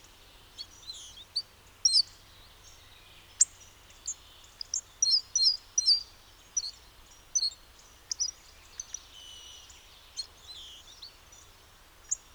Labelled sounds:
Hawfinch (Coccothraustes coccothraustes)
- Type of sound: song